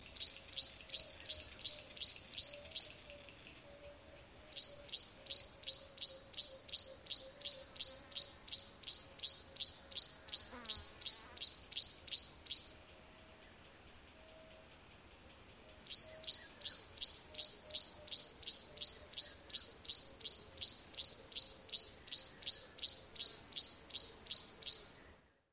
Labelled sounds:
Tawny-flanked Prinia (Prinia subflava)
- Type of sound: song
- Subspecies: subflava
- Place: Dômes de Fabedougou, Comoé, Burkina Faso
- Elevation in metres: 340
- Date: 2017-07-02 09:00